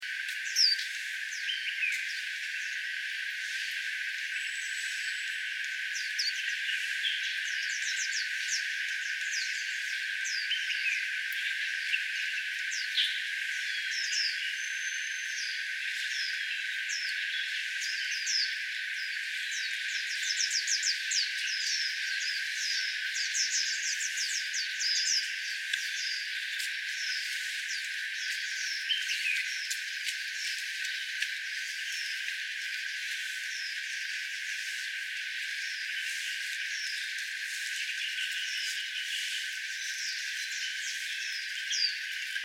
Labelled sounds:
Swinhoe's White-eye (Zosterops simplex)
- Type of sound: call
- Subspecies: simplex
- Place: Xiaogang Park, Guangzhou Shi, Guangdong Sheng, China
- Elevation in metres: 20
- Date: 2014-08-14 07:30